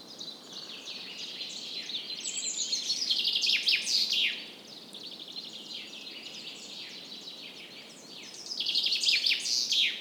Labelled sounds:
Common Chaffinch (Fringilla coelebs)
- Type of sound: song